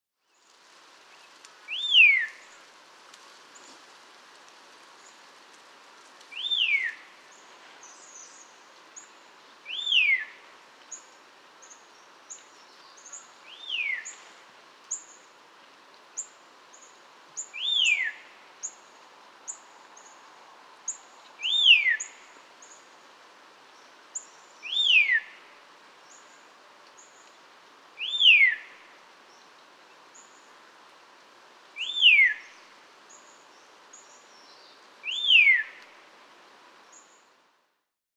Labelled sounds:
Chestnut-crowned Laughingthrush (Trochalopteron erythrocephalum)
- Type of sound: song
- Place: Lower Mandala road, Arrunachal Pradesh, India
- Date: 2018-04-05 15:00